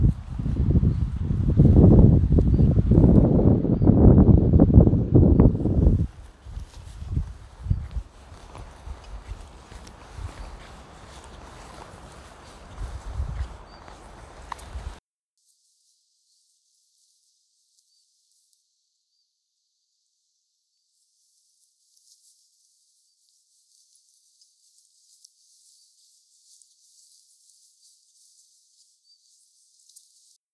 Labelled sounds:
Common Chiffchaff (Phylloscopus collybita)
- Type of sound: call
- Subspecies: tristis
- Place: Olsäng, Karlskrona Municipality, Blekinge län, Sweden
- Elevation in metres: 1
- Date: 2019-12-19 12:30